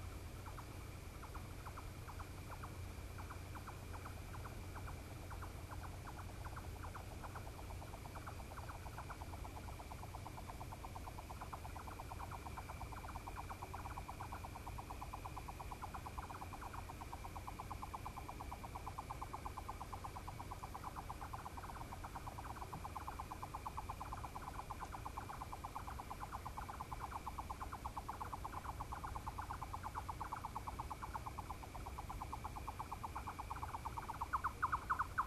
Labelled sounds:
Red-necked Nightjar (Caprimulgus ruficollis)